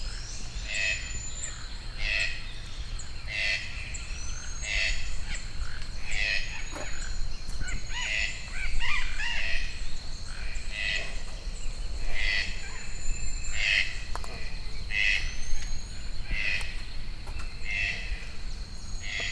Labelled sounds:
Green-billed Toucan (Ramphastos dicolorus)
- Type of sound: song
- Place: Botanical Garden UFJF (near Juiz de Fora), Juiz de Fora, Minas Gerais, Brazil
- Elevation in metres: 700
- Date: 2019-10-26 07:15